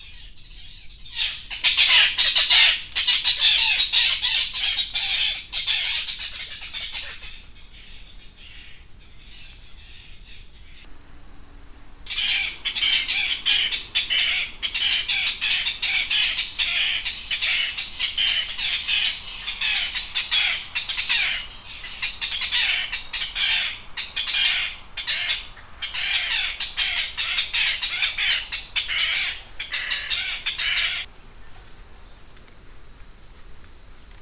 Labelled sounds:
Plain-flanked Rail (Rallus wetmorei)
- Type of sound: duet
- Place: Morrocoy NP, Falcon, Venezuela
- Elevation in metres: 0
- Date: 2000-08-10 08:00
- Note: ID certainty 100%. (Archiv. tape 116 side A track 12 seq. A)